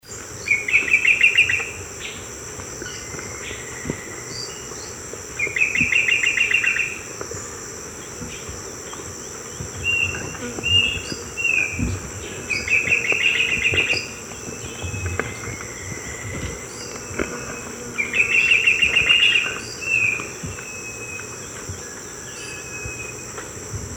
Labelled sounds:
Dusky Antbird (Cercomacroides tyrannina)
- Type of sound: duet
- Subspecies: tyrannina
- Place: Pichincha: Río Silanche N Simón Bolívar, Ecuador
- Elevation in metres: 450
- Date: 1997-07-30 08:00